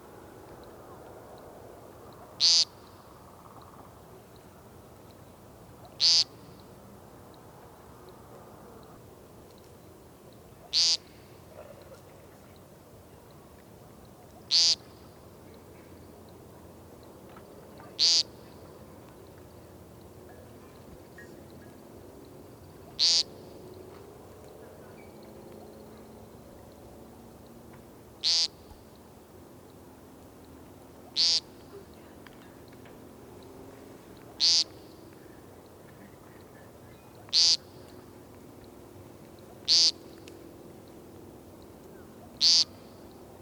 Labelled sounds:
American Woodcock (Scolopax minor)